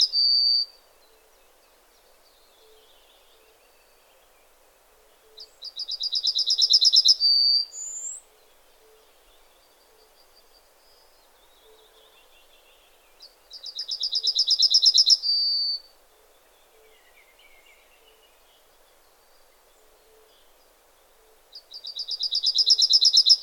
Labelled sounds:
Yellowhammer (Emberiza citrinella)
- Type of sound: song